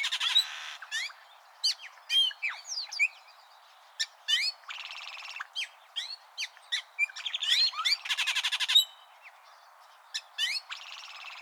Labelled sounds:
Austral Blackbird (Curaeus curaeus)
- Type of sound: song